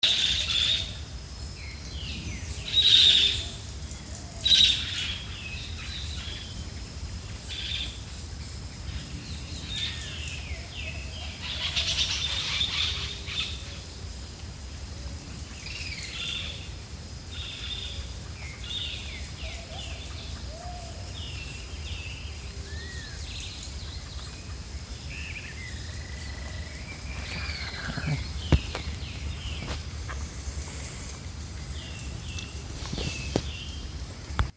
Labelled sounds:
Brown-backed Parrotlet (Touit melanonotus)
- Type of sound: call, flight call
- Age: adult
- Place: Núcleo Pedra Grande - Parque Estadual Cantareira, São Paulo, Brazil
- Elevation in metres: 1000
- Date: 2019-10-18 08:18